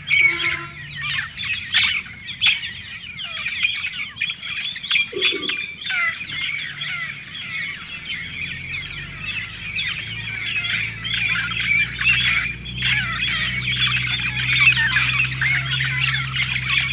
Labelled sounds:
Red-lored Amazon (Amazona autumnalis)
- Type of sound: call